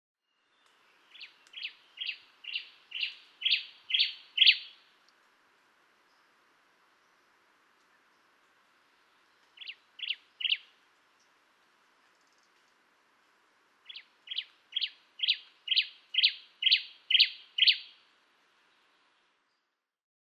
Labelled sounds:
Evergreen Forest Warbler (Bradypterus lopezi)
- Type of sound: song
- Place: Magamba forest reserve, Tanga, Tanzania
- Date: 2019-11-02 07:00